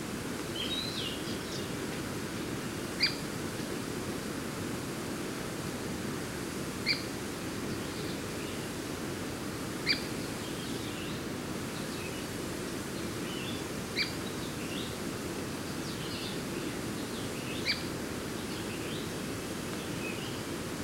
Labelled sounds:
Sulphur-bellied Tyrannulet (Mecocerculus minor)
- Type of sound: dawn song